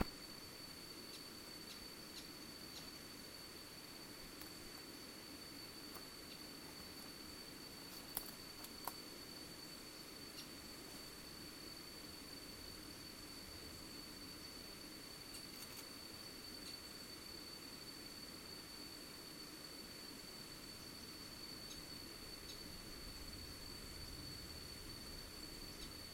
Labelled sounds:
Tablas Fantail (Rhipidura sauli)
- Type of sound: call